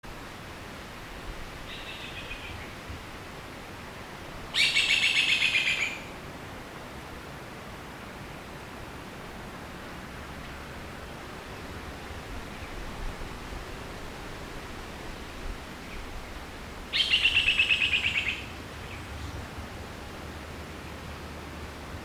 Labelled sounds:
Hispaniolan Woodpecker (Melanerpes striatus)
- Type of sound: song
- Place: Puerto Plata, Dominican Republic
- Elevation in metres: 60
- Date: 2015-01-25 10:00